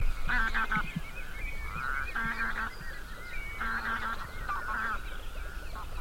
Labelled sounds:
Greylag Goose (Anser anser)
- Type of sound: call
- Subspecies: rubrirostris
- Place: Bayankhongor, Mongolia
- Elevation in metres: 1200
- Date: 2016-06-02 16:00